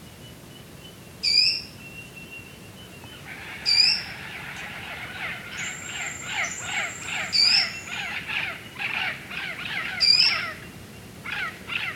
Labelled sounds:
Santa Marta Antpitta (Grallaria bangsi)
- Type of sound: call